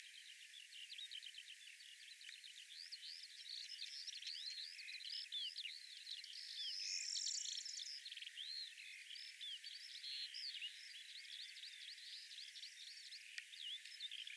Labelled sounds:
Eurasian Skylark (Alauda arvensis)
- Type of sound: flight call, song
- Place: Uzein, Pyrénées-Atlantiques, Aquitaine, France
- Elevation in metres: 180
- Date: 2021-05-07 10:00